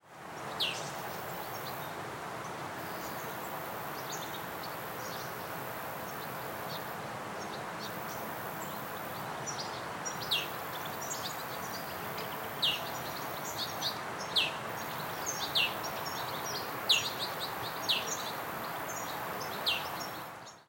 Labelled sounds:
European Greenfinch (Chloris chloris)
- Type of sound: begging call
- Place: Gemeinde Schlins (near Schlins), Feldkirch, Vorarlberg, Austria
- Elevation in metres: 480
- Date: 2021-08-23 09:00
- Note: recording with mobile phone